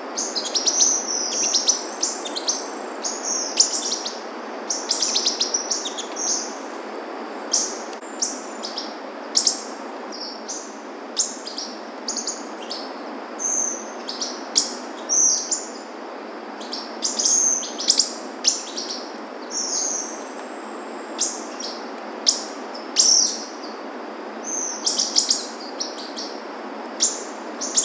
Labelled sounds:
Olive-green Tanager (Orthogonys chloricterus)